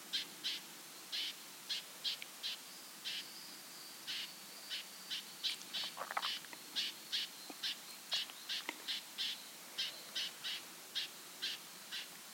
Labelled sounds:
Bewick's Wren (Thryomanes bewickii)
- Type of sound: call